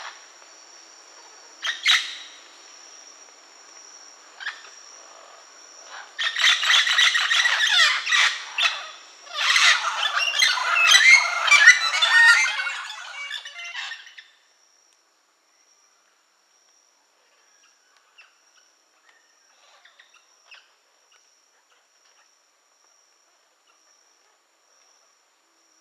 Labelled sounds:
Northern Mealy Amazon (Amazona guatemalae)
- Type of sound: call